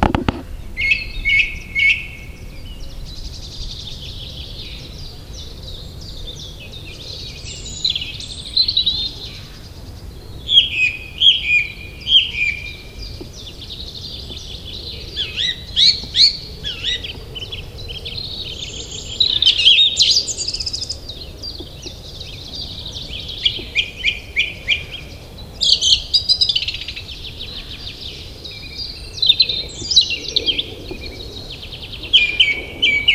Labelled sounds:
Song Thrush (Turdus philomelos)
- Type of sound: song